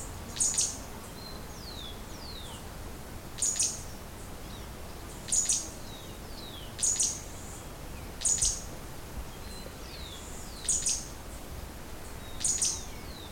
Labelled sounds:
Lesser Violetear (Colibri cyanotus)
- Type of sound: song